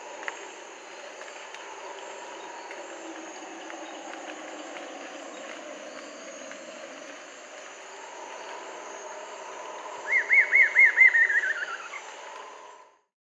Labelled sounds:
Amazonian Barred Woodcreeper (Dendrocolaptes certhia)
- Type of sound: song